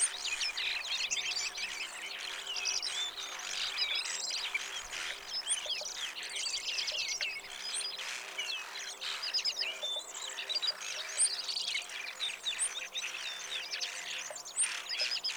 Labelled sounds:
Lark Sparrow (Chondestes grammacus)
- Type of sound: song